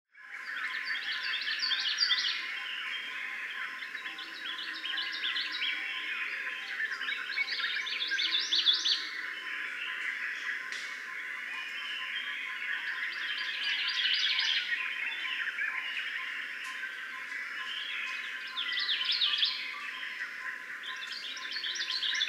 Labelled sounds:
Laura's Woodland Warbler (Phylloscopus laurae)
- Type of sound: song
- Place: Kalwelwa area, Mwinilunga, North-Western province, Zambia
- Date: 2019-09-20 08:00